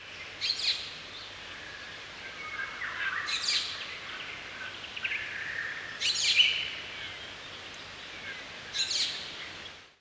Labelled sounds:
White-bellied Cuckooshrike (Coracina papuensis)
- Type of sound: call
- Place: Yenda, New South Wales, Australia
- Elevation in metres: 200
- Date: 2013-10-15 16:30